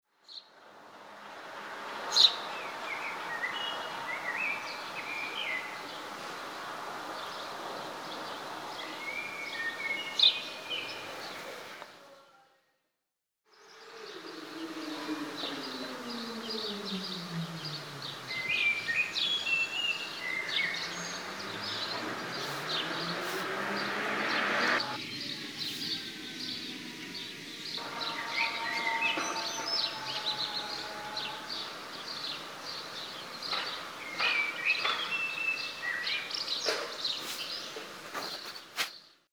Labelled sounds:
Common Blackbird (Turdus merula)
- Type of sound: song
- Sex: male
- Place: San Maurizio Canavese (near San Maurizio), Turin, Piedmont, Italy
- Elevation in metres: 320
- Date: 2012-06-06 16:00
- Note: Interesting melody like an "ostinato"